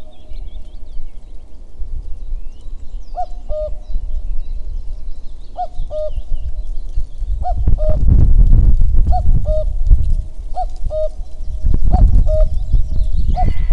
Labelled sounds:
Common Cuckoo (Cuculus canorus)
- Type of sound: song